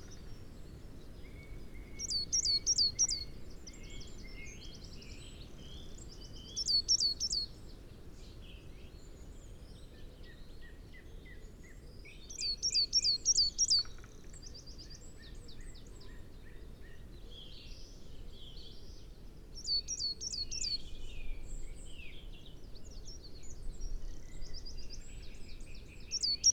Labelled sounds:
Coal Tit (Periparus ater)
- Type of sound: call